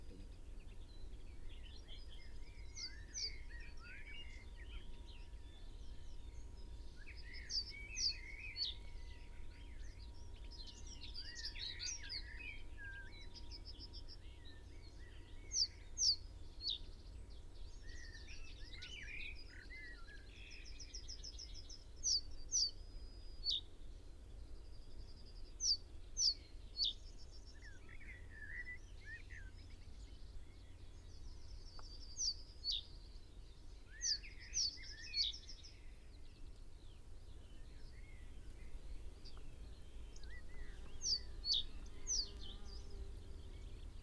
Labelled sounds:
Common Reed Bunting (Emberiza schoeniclus)
- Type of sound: song
- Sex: male
- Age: adult
- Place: Ryedale District, (near Helperthorpe), North Yorkshire, England, United Kingdom
- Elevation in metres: 80
- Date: 2021-05-19 08:23